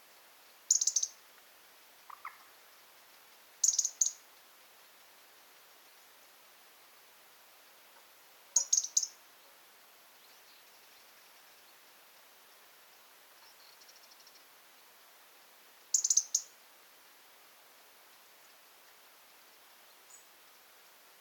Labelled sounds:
European Robin (Erithacus rubecula)
- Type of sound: call